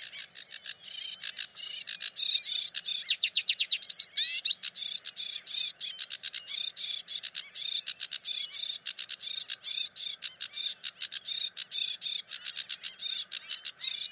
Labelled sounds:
Sedge Warbler (Acrocephalus schoenobaenus)
- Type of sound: song